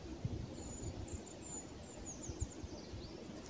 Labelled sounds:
Eurasian Treecreeper (Certhia familiaris)
- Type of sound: call, song
- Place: Darda, Općina Darda, Osijek-Baranja County, Croatia
- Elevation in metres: 80
- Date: 2022-02-18 09:00